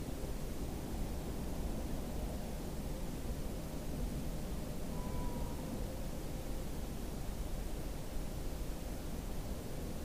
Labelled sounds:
Tawny Owl (Strix aluco)
- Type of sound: call
- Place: Hoog Soeren, Apeldoorn, Gelderland, Netherlands
- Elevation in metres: 60
- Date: 2021-04-27 23:59